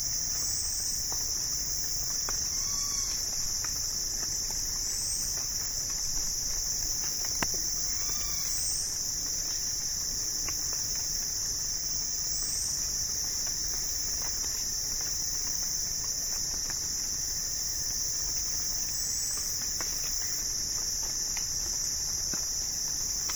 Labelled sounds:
Red-and-black Thrush (Geokichla mendeni)